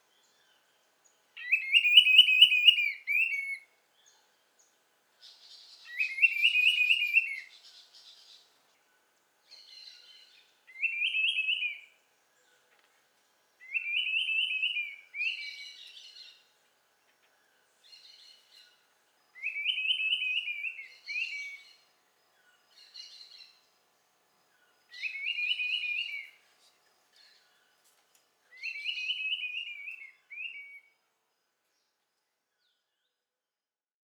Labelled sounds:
Bright-rumped Attila (Attila spadiceus)
- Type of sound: song